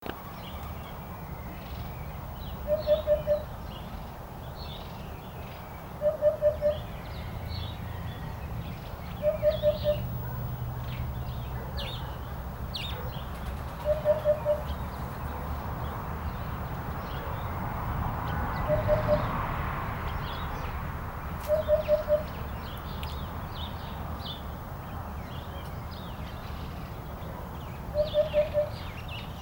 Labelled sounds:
African Hoopoe (Upupa africana)
- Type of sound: call
- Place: Fleurdal, Bloemfontein, Free State, South Africa
- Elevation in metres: 1400
- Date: 2018-06-30 08:30